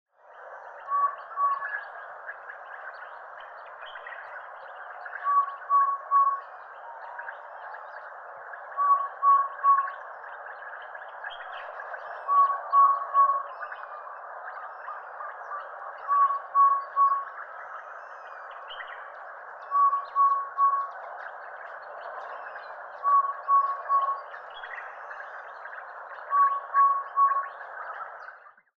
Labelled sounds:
White-spotted Flufftail (Sarothrura pulchra)
- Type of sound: song
- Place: Kombo East, West Coast Region, Gambia
- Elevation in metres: 20
- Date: 2018-06-26 08:00